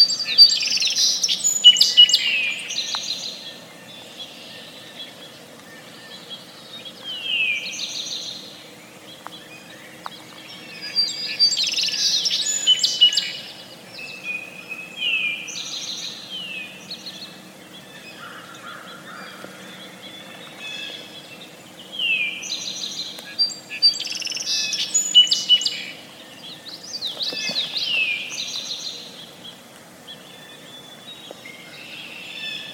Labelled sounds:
Eastern Towhee (Pipilo erythrophthalmus)
- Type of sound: song